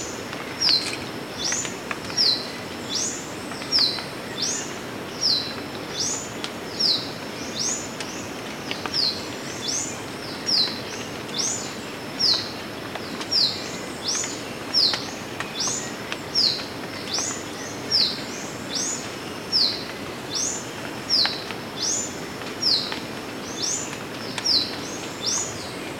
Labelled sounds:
Yellow-throated Bush Tanager (Chlorospingus flavigularis)
- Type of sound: dawn song